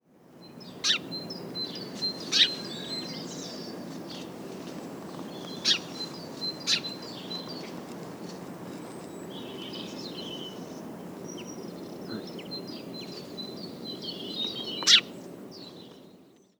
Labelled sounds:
House Sparrow (Passer domesticus)
- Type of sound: call
- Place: Arrondissement de Châteaubriant-Ancenis (near Sucé-sur-Erdre), Loire-Atlantique, Pays de la Loire, France
- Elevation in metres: 20
- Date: 2024-01-14 11:22